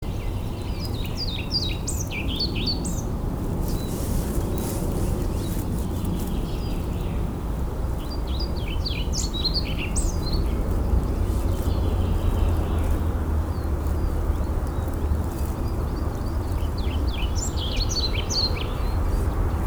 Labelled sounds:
European Pied Flycatcher (Ficedula hypoleuca)
- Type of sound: song
- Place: Beloretskiy rayon, Respublika Bashkortostan, Russian Federation
- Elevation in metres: 600
- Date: 2016-05-04 16:30